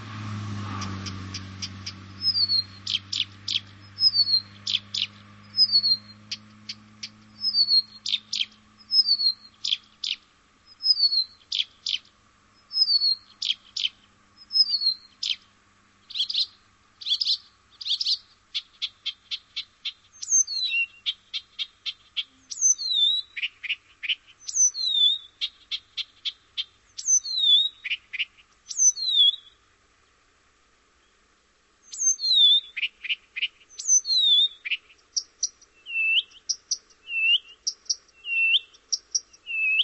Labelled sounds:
Blyth's Reed Warbler (Acrocephalus dumetorum)
- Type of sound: song